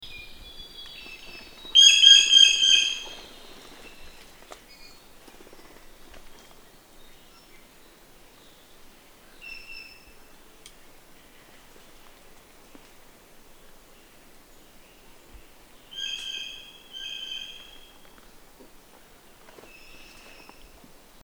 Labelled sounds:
Green Jay (Cyanocorax luxuosus)
- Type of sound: call
- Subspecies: confusus
- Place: track to peak nr Quetzal camp, El Triunfo, Mexico
- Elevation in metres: 2050
- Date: 2015-03-14 07:34